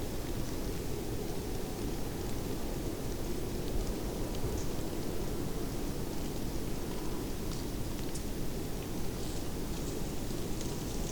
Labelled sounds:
Ural Owl (Strix uralensis)
- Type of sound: alarm call